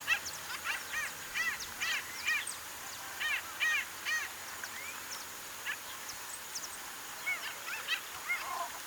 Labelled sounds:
Black Skimmer (Rynchops niger)
- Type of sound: flight call, song
- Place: Imbituba, Imbituba, Santa Catarina, Brazil
- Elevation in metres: 0
- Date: 2013-12-30 06:34